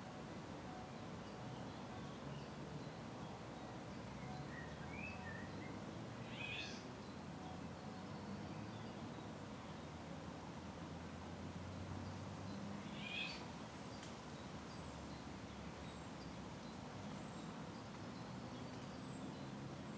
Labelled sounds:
Eurasian Golden Oriole (Oriolus oriolus)
- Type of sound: call